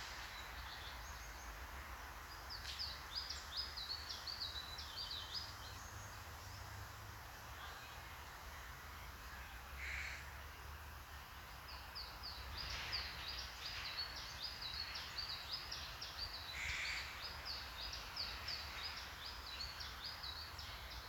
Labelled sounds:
Common Chiffchaff (Phylloscopus collybita)
- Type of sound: song